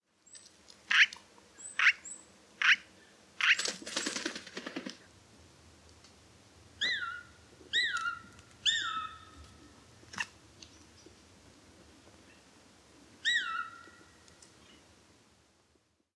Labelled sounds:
Siberian Jay (Perisoreus infaustus)
- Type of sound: call, wailing call
- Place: Stor-Bränntjärnmyran, Vindeln Municipality, Västerbottens län, Sweden
- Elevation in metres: 220
- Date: 2022-10-04 09:00